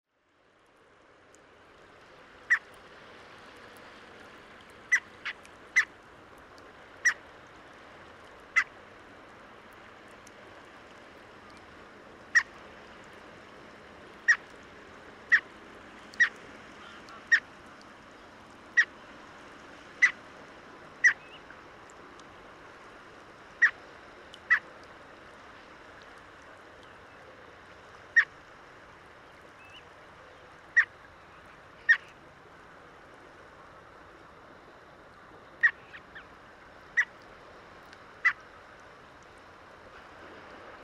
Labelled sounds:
Red Knot (Calidris canutus)
- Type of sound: call
- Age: juvenile
- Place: Helsingborg, Skåne län, Sweden
- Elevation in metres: 0
- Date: 2013-09-04 07:00
- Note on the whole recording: Calls from juvenile feeding along the shore line